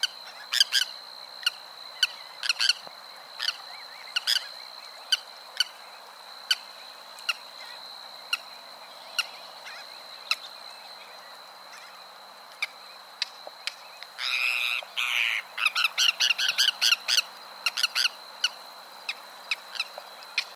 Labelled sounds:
Forster's Tern (Sterna forsteri)
- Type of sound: call